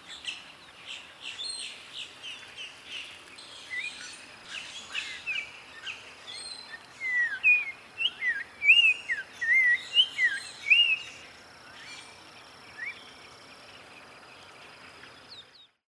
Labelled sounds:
Spot-breasted Oriole (Icterus pectoralis)